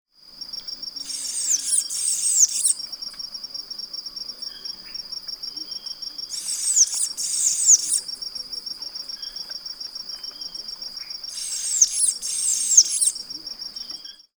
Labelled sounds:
Bananaquit (Coereba flaveola)
- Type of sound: Song
- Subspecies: intermedia
- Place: Wildsumaco, 5km NW Guagua Sumaco, Napo, Ecuador
- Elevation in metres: 1400
- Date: 2011-01-26 11:10
- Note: Singing in open pasture habitat, high in tree